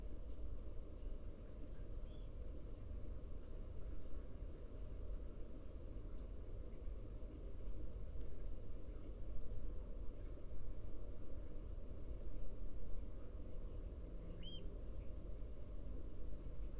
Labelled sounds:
Eurasian Oystercatcher (Haematopus ostralegus)
- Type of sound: nocturnal flight call
- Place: West Ealing, Greater London, England, United Kingdom
- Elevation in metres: 40
- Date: 2020-04-22 23:40